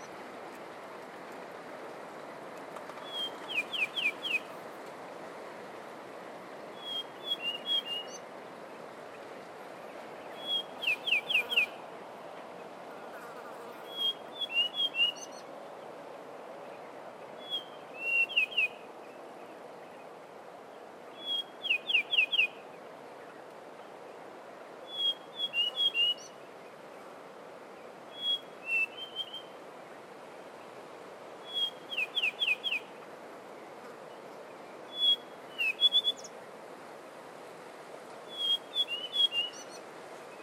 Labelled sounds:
Brown Scrub Robin (Cercotrichas signata)
- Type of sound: song